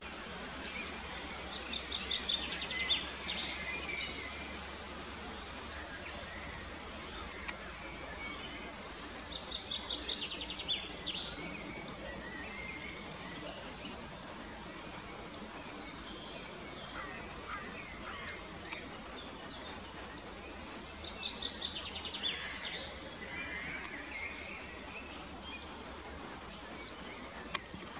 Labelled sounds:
European Pied Flycatcher (Ficedula hypoleuca)
- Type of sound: call
- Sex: female
- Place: Otterlo, Ede, Gelderland, Netherlands
- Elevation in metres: 40
- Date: 2018-06-12 09:00